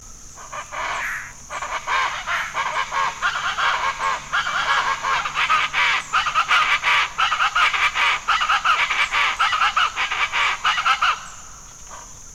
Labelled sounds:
Chaco Chachalaca (Ortalis canicollis)
- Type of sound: song
- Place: Transpantaneira, Mato Grosso, Brazil
- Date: 2005-07-29 10:30
- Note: ID certainty 100%. (Archiv. tape 377 side B track 1 seq. A)